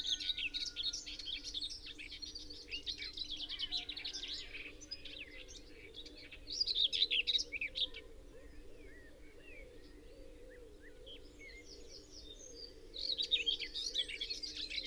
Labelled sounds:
Common Whitethroat (Curruca communis)